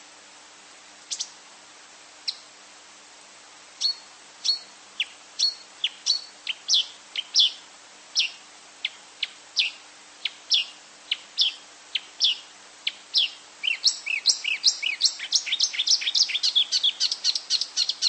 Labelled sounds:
Marsh Warbler (Acrocephalus palustris)
- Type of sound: song